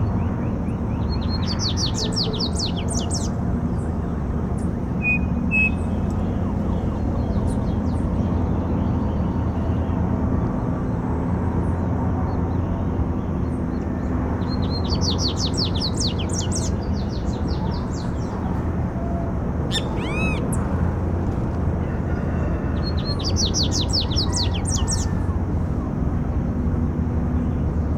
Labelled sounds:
Striped Cuckoo (Tapera naevia)
- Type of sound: song